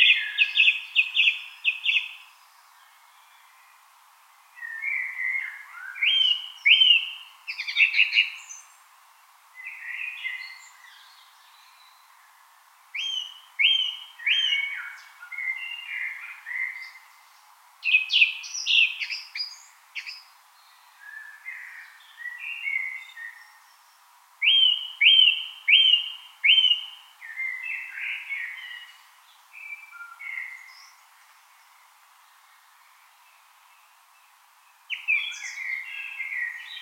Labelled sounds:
Song Thrush (Turdus philomelos)
- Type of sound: song